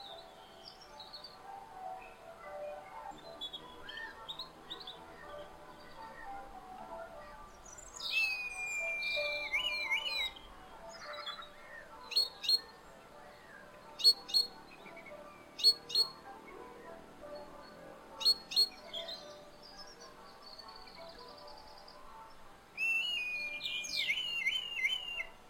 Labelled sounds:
Red Kite (Milvus milvus)
- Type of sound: call